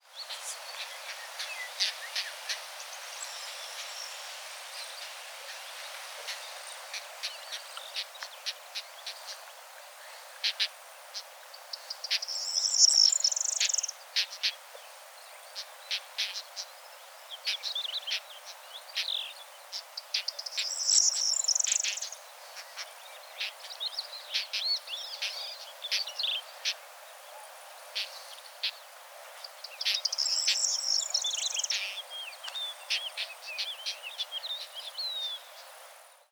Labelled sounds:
Western Black-eared Wheatear (Oenanthe hispanica)
- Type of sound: alarm call, call
- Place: Tanoeiro, Castro Marim, Faro, Portugal
- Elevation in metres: 80
- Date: 2020-06-02 16:57